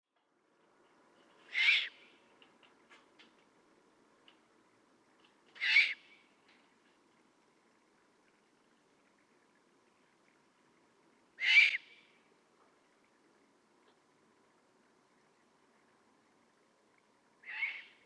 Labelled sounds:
Eurasian Eagle-Owl (Bubo bubo)
- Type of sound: begging call
- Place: Västra Götalands län, Sweden
- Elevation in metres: 90
- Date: 2017-07-01 23:30